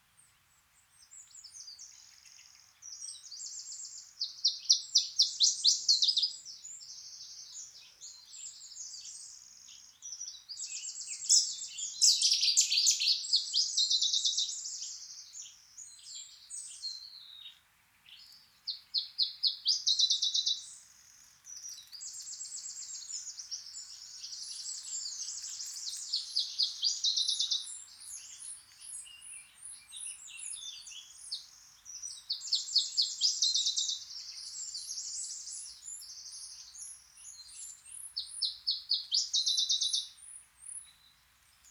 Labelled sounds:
Iberian Chiffchaff (Phylloscopus ibericus)
- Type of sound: song
- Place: Lagoa da Estacada, Portugal
- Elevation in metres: 0
- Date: 2024-03-24 11:30